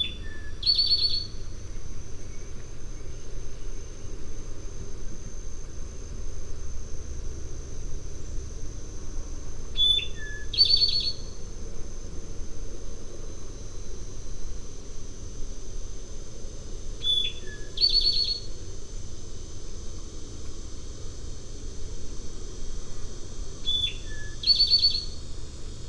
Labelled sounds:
Eastern Towhee (Pipilo erythrophthalmus)
- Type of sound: song